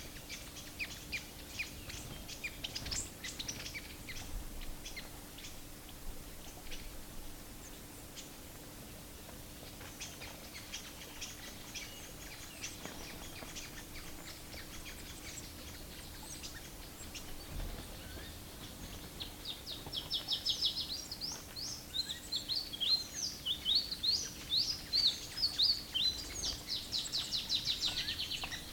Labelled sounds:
White-throated Tyrannulet (Mecocerculus leucophrys)